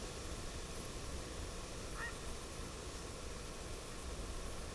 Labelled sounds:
Grey Heron (Ardea cinerea)
- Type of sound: nocturnal flight call
- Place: EIN Alta Garrotxa - Collada Fonda, Spain
- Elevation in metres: 1300
- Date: 2020-08-13 05:02